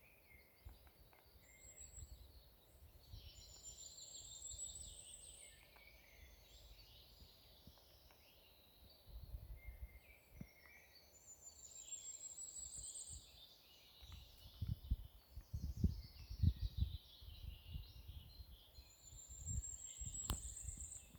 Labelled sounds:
Common Firecrest (Regulus ignicapilla)
- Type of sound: song